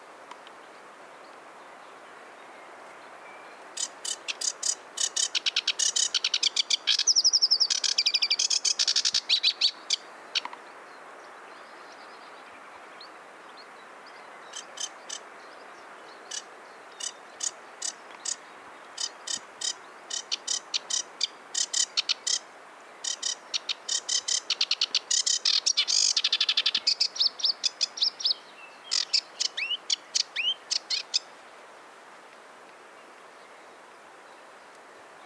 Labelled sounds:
Sedge Warbler (Acrocephalus schoenobaenus)
- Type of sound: song
- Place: Inch, County Cork, Ireland
- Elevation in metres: 10
- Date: 2018-05-10 14:48